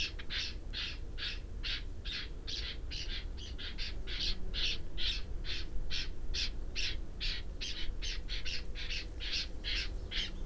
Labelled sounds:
Red-legged Partridge (Alectoris rufa)
- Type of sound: call